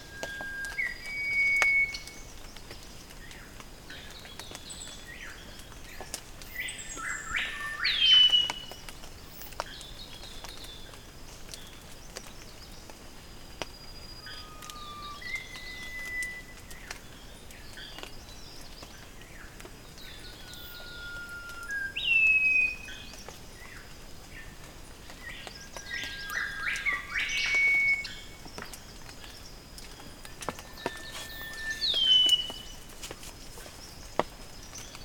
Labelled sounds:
Bougainville Bush Warbler (Horornis haddeni)
- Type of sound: song